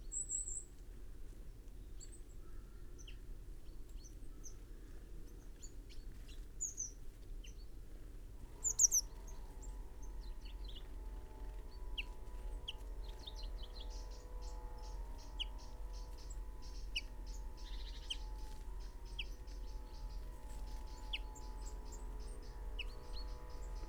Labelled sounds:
Common Chaffinch (Fringilla coelebs)